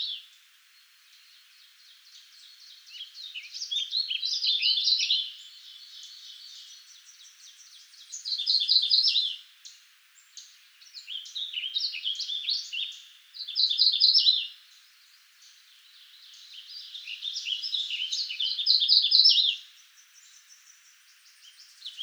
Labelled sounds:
Warbling Vireo (Vireo gilvus)
- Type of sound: song